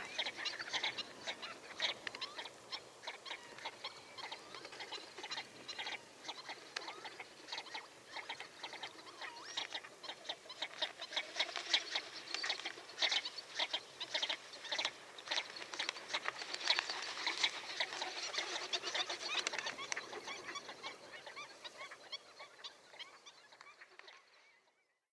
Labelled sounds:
Northern Shoveler (Spatula clypeata)
- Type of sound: flight call